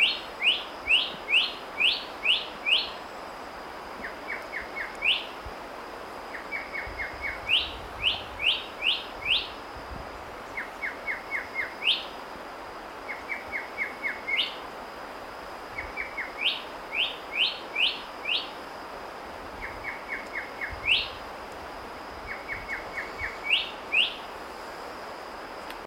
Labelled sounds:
Mountain Mouse-warbler (Origma robusta)
- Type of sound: song